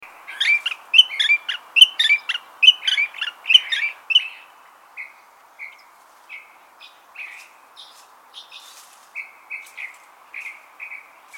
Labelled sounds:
California Thrasher (Toxostoma redivivum)
- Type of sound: call, song
- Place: Fremont Older Open Space Preserve, Santa Clara, California, United States
- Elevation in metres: 240
- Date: 2012-09-15 10:59
- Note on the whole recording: More song from bird B. This cut also includes some agitated calls as he noticed me watching him a couple of times and flew into denser brush. The same bird as XC109833. This bird can also be heard in the background of XC109829, XC109831 and XC109832